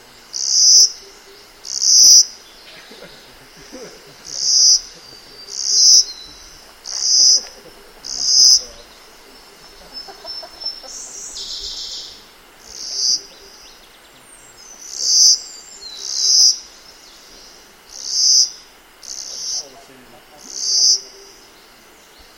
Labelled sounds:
Baikal Bush Warbler (Locustella davidi)
- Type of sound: song